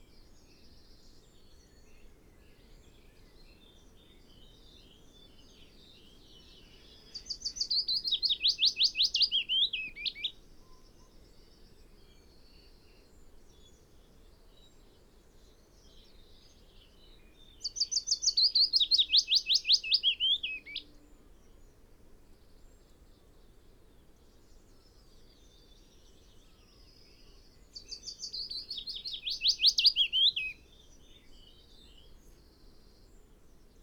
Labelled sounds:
Willow Warbler (Phylloscopus trochilus)
- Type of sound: song